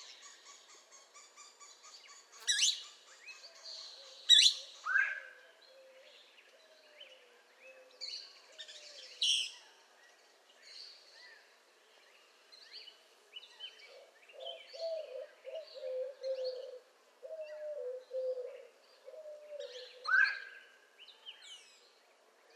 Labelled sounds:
Elegant Quail (Callipepla douglasii)